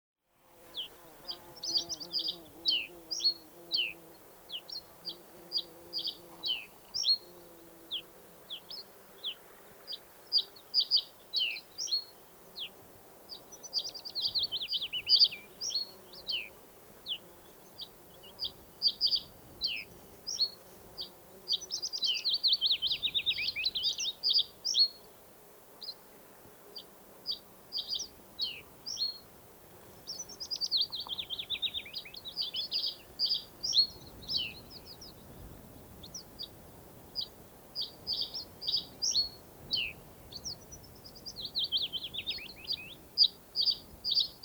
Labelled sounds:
Common Reed Bunting (Emberiza schoeniclus)
- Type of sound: song
- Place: Folldal, Hedmark, Norway
- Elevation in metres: 900
- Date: 2016-06-24 11:35